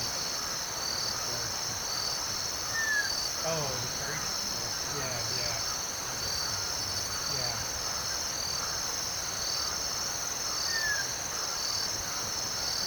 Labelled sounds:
Red-throated Piping Guan (Pipile cujubi)
- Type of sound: call